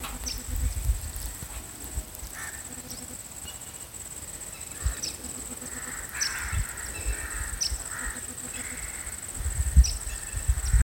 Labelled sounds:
Indian Silverbill (Euodice malabarica)
- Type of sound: call
- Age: adult
- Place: Kadapa, Andhra Pradesh, India
- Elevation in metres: 160
- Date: 2019-06-01 17:30